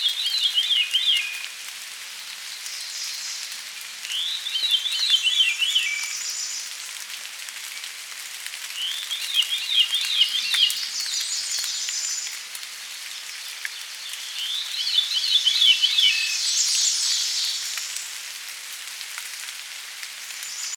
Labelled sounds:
Veery (Catharus fuscescens)
- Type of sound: song